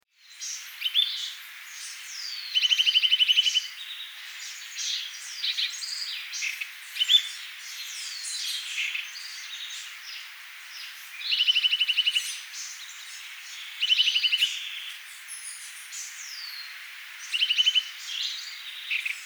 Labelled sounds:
Thick-billed Euphonia (Euphonia laniirostris)
- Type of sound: song
- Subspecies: hypoxantha
- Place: Puerto Lopez, Puerto Lopez, Manabí, Ecuador
- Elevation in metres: 0
- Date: 2021-12-06 7:00
- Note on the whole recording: It concerns the rippling call, sometimes alternated with a hiccup or short rasping call. The shorter calls are also audible in XC698795 of Dull-coloured Grassquit. It sounds familiar but I am unable to identify the source, help is welcome. Location: botanical garden of Hosteria Mandela. Editing: 0-2000 Hz was deamplified using a FFT filter and the recording was normalised to 50%. Finally, a 0.75 second fade in and a 1.75 s fade out was added